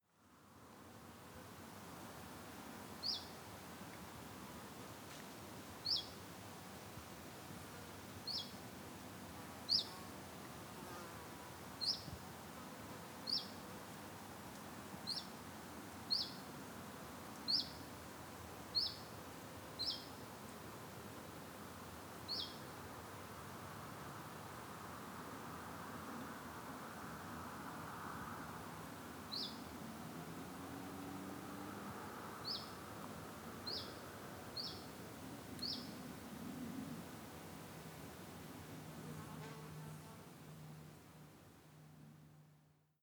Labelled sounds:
Common Chiffchaff (Phylloscopus collybita)
- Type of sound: call
- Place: Naturpark Stromberg-Heuchelberg, Baden-Württemberg, Germany
- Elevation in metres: 360
- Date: 2017-09-22 15:16
- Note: Sweeoo call. Young deciduous forest stands and a few tall trees. High Pass Filter 75 Hz 48 dB, 400 Hz 6 dB. Common Chiffchaff (Phylloscopus collybita) sweeoo calls 2017